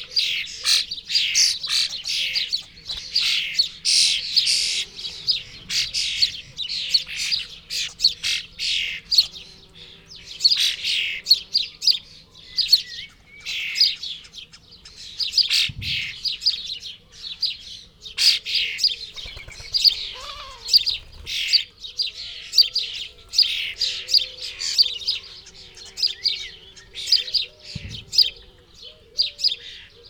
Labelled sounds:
Common Starling (Sturnus vulgaris)